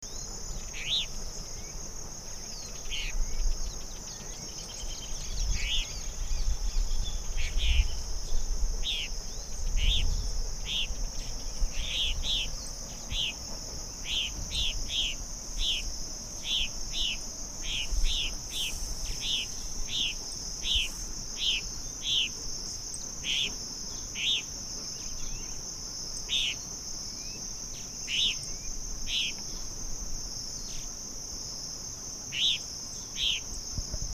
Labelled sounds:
Grey-breasted Martin (Progne chalybea)
- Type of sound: call
- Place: Salseiro, Vidal Ramos, Santa Catarina, Brazil
- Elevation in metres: 360
- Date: 2010-01-16 10:10